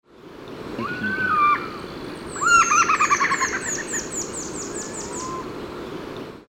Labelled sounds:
Golden-headed Quetzal (Pharomachrus auriceps)
- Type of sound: calls
- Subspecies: auriceps
- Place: Pichincha: ridge between Río Mindo and Río Nambillo, 3 km SE Mindo, Ecuador
- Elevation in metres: 1500
- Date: 1992-08-04 6:45